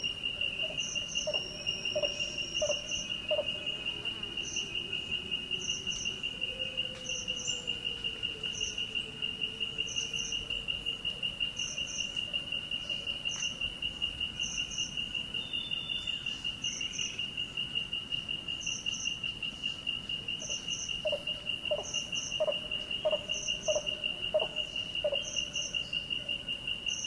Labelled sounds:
Great Blue Turaco (Corythaeola cristata)
- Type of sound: call
- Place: Parc National d'Azagny, Ivory Coast
- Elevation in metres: 10
- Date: 2016-07-05 08:30
- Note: Contact calls